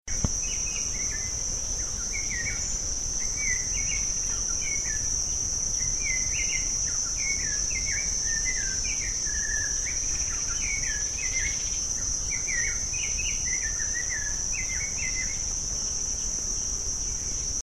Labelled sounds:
Snowy-crowned Robin-Chat (Cossypha niveicapilla)
- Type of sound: song
- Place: Kakamega Forest Reserve, Kenya
- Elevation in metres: 1600
- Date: 2012-04-07
- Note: Deep inside Rain Forest